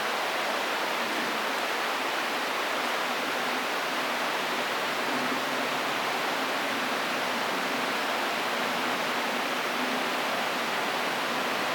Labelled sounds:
Northern Pygmy Owl (Glaucidium californicum)